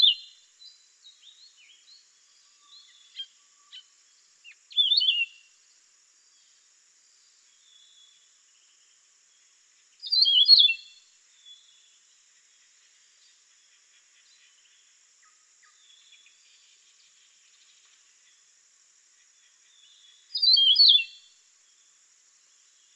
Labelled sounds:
Puff-backed Bulbul (Euptilotus eutilotus)
- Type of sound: song